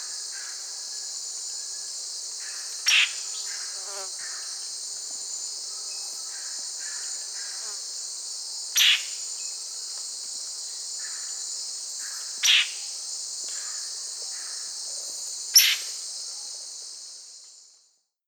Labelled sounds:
Plain-brown Woodcreeper (Dendrocincla fuliginosa)
- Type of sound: call